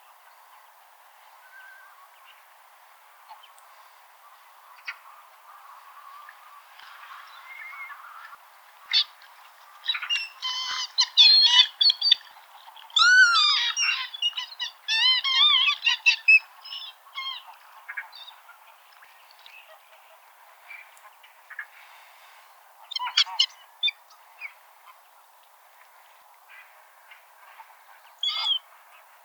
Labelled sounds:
Northern Lapwing (Vanellus vanellus)